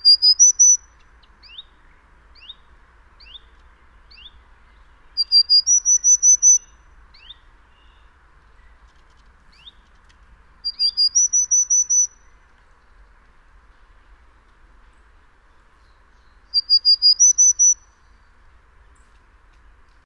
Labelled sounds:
Willow Tit (Poecile montanus)
- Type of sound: song